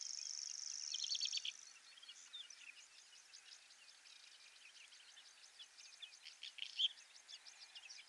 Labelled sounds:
Whinchat (Saxicola rubetra)
- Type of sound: song
- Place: Lawki Swamp, Biebrza NP, Gm. Trzcianne, moniecki, podlaskie, Poland
- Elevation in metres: 100
- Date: 2020-06-22 5:50
- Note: automatic recorder, not typical song